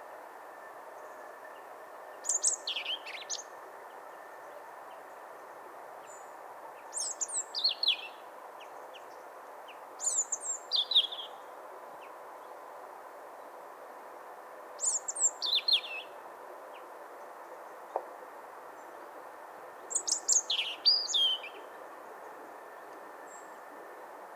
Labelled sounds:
European Robin (Erithacus rubecula)
- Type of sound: song